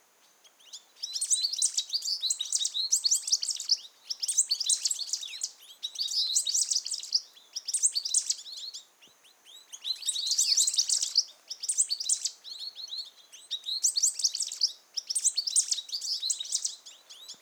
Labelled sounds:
Plumbeous Euphonia (Euphonia plumbea)
- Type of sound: call, song
- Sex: female, male
- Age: adult
- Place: Powakka, Oost, Para, Suriname
- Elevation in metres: 20
- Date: 2023-04-07 08:16